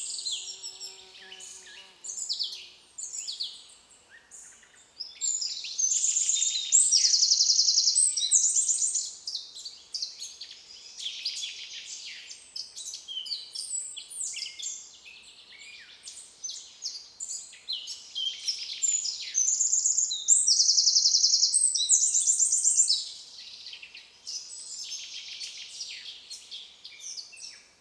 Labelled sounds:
Eurasian Wren (Troglodytes troglodytes)